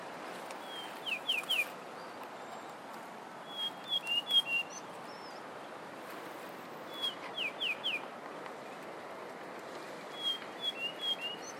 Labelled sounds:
Brown Scrub Robin (Cercotrichas signata)
- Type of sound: song
- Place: Port Alfred, Western District, Eastern Cape, South Africa
- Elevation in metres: 160
- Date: 2017-06-03 11:30
- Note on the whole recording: Bird heard calling from a thick bush in a thick wooded valley in the early morning